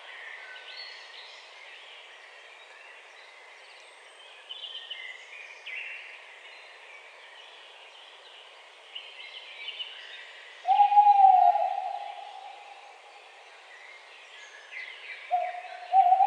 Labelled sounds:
Tawny Owl (Strix aluco)
- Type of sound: song